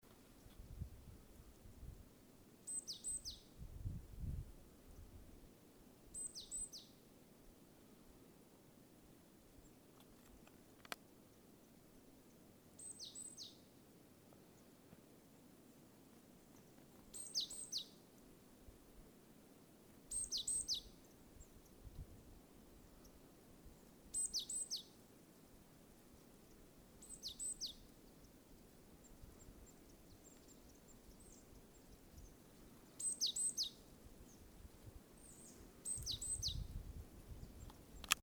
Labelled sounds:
Japanese Tit (Parus minor)
- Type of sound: song
- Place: Arkharinsky District, Amur Oblast, Russian Federation
- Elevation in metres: 300
- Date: 2019-03-01 14:30